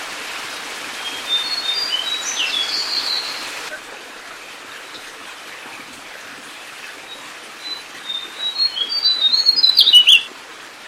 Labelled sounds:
Lesser Shortwing (Brachypteryx leucophris)
- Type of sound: song
- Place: Gunung Gede National Park, Java, Indonesia
- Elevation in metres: 1800
- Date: 2014-09-30 09:30